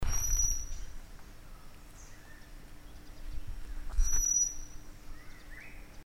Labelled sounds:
Malabar Whistling Thrush (Myophonus horsfieldii)
- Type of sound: call
- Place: Bondla Wildlife Sanctuary, North Goa, Goa, India
- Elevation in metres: 320
- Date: 2017-12-13 10:30
- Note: Same bird as XC400394